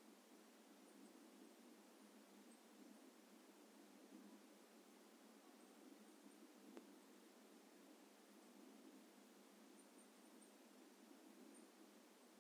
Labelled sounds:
Goldcrest (Regulus regulus)